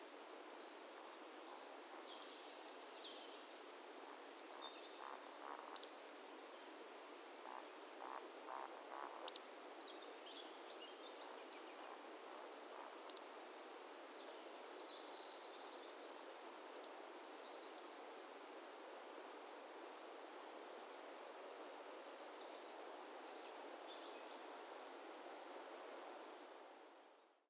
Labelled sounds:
Eurasian Woodcock (Scolopax rusticola)
- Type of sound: song
- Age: adult
- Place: Gmina Wyry (near Wyry), mikołowski, śląskie, Poland
- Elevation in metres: 260
- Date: 2020-05-23 21:04